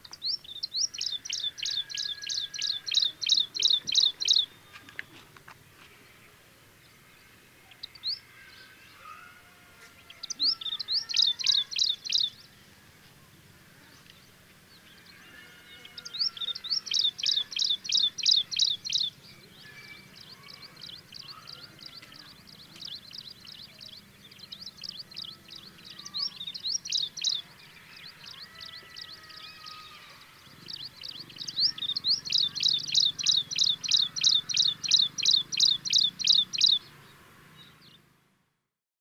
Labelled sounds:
Rufous-fronted Prinia (Prinia buchanani)